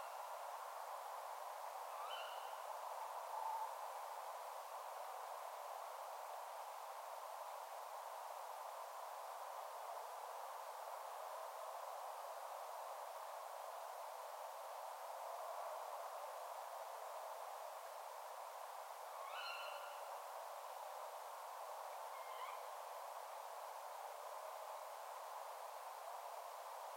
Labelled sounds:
Tawny Owl (Strix aluco)
- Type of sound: call